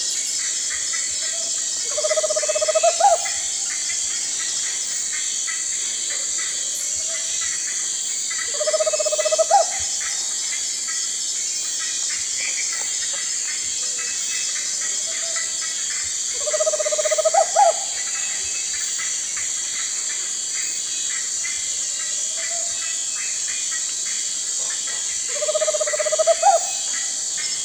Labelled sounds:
Tropical Screech Owl (Megascops choliba)
- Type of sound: song
- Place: Sani lodge, Napo, Ecuador
- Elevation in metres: 220
- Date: 2012-04-02 05:12